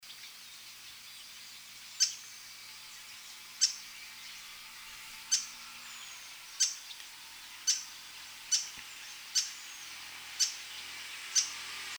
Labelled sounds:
Black-and-cinnamon Fantail (Rhipidura nigrocinnamomea)
- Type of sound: call
- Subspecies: hutchinsoni
- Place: New Bataan, Compostela Valley, Davao Region, Philippines
- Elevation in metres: 1100
- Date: 2020-02-12 14:56